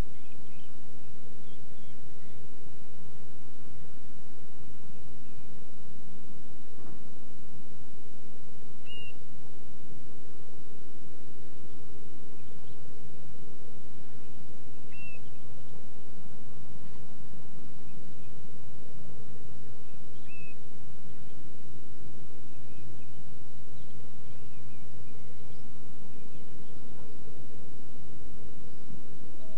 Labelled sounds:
European Golden Plover (Pluvialis apricaria)
- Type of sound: nocturnal flight call